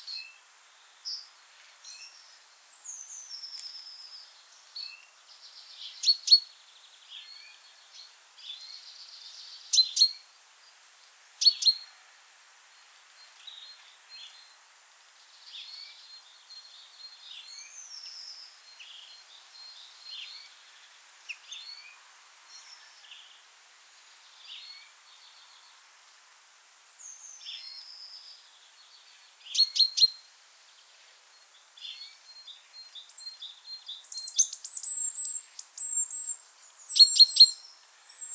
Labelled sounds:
Great Tit (Parus major)